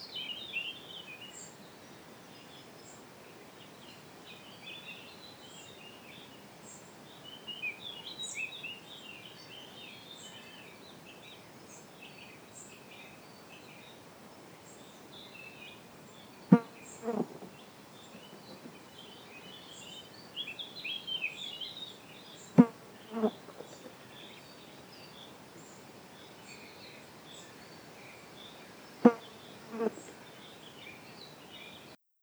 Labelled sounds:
Spotted Flycatcher (Muscicapa striata)
- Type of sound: call